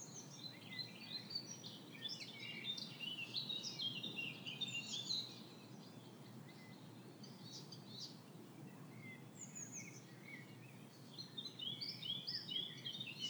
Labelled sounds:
Eurasian Blackcap (Sylvia atricapilla)